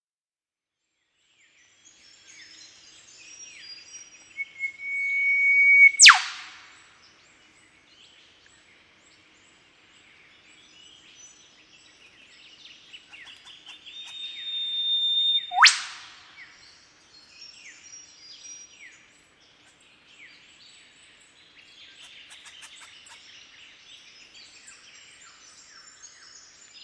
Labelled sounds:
Eastern Whipbird (Psophodes olivaceus)
- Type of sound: song
- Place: Australia Royal National Park NSW, Australia
- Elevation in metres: 220
- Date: 2013-04-16 07:30